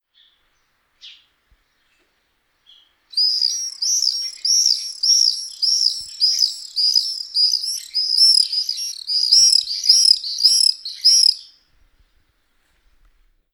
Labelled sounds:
Common Swift (Apus apus)
- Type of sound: call
- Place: Bda. Las Marismas (near La Puebla del Río), Sevilla, Andalucía, Spain
- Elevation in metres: 0
- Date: 2019-04-14 10:00